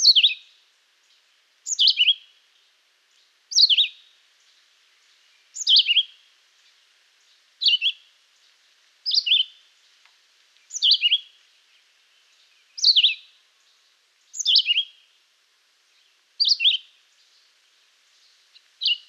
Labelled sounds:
Philadelphia Vireo (Vireo philadelphicus)
- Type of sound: song